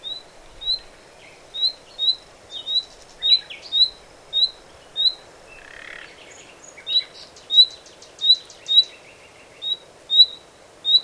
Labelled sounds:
Common Nightingale (Luscinia megarhynchos)
- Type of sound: call